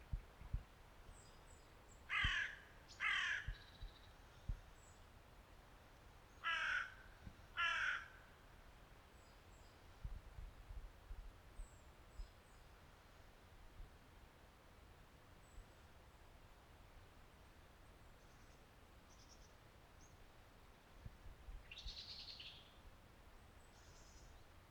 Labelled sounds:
Carrion Crow (Corvus corone)
- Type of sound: call
- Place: Bobingen / Schwettinger -in Bayern, Germany
- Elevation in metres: 516
- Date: 2022-08-16